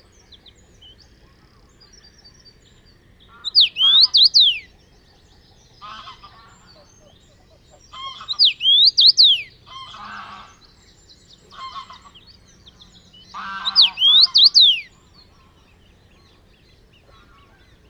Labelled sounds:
Common Rosefinch (Carpodacus erythrinus)
- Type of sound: song